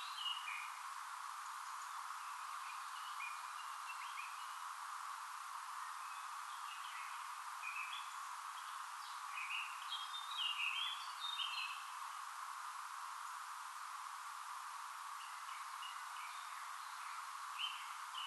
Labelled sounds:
Eurasian Blackcap (Sylvia atricapilla)
- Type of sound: song